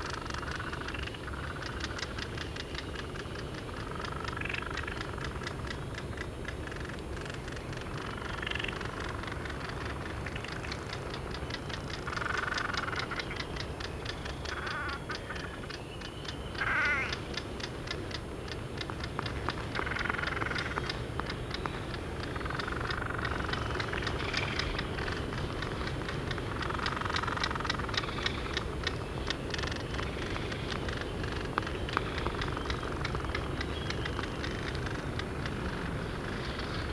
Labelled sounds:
Black Noddy (Anous minutus)
- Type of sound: call